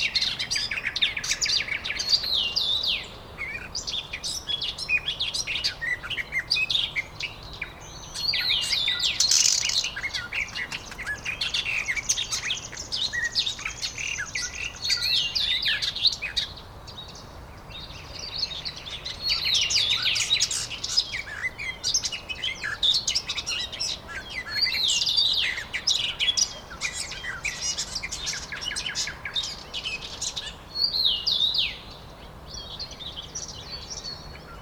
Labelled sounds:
Garden Warbler (Sylvia borin)
- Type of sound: song